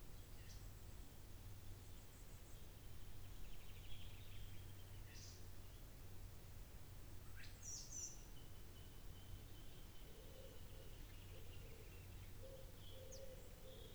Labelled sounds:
Common Wood Pigeon (Columba palumbus)
- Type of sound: song